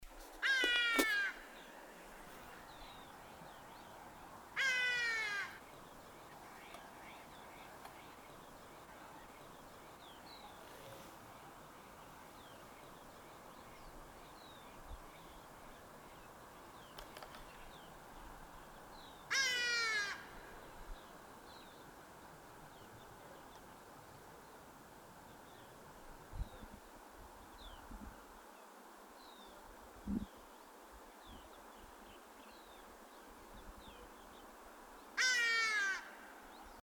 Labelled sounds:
Hadada Ibis (Bostrychia hagedash)
- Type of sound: call
- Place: Campement du Lion, Tambacounda, Senegal
- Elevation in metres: 20
- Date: 2020-02-25 18:00